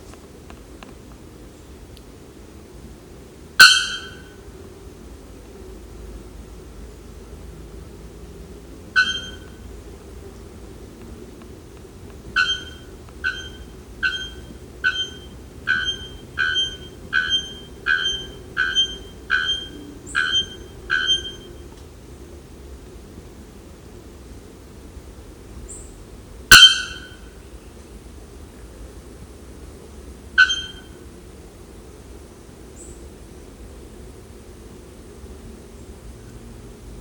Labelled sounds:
Bare-throated Bellbird (Procnias nudicollis)
- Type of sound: song